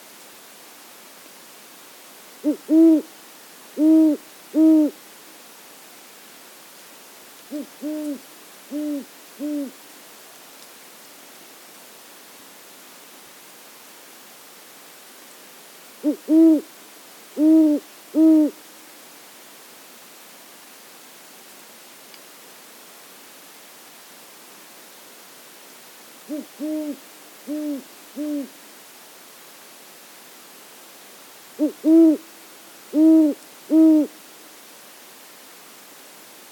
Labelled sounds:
Great Horned Owl (Bubo virginianus)
- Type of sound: song